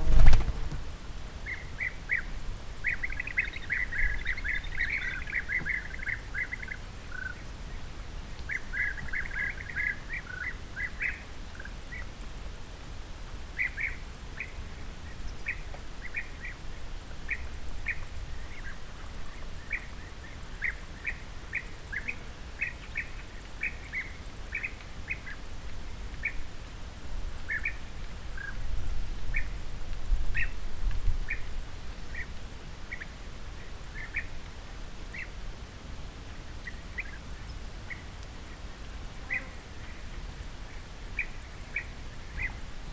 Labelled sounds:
European Bee-eater (Merops apiaster)
- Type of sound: call